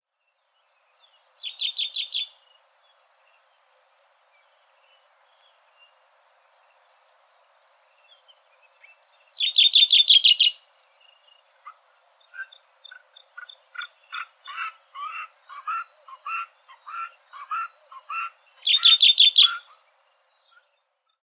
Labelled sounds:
Yellow-throated Bush Sparrow (Gymnoris superciliaris)
- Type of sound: call
- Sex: female, male
- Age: adult
- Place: City of Matlosana (near Klerksdorp), Southern DC, North West, South Africa
- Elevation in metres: 1400
- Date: 2021-12-31 08:30
- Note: Calling from top of tree alongside road